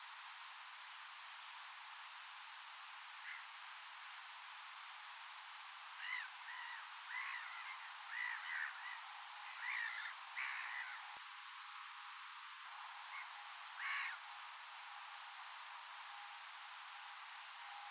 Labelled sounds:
Black-headed Gull (Chroicocephalus ridibundus)
- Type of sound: call, nocturnal flight call
- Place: Tombeek Kerkstraat (near Overijse), Vlaams-Brabant, Vlaanderen, Belgium
- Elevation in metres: 50
- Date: 2021-02-21 03:30